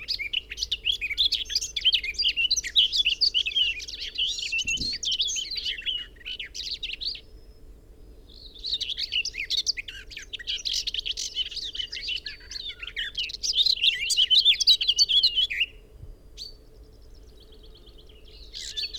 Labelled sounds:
Garden Warbler (Sylvia borin)
- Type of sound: song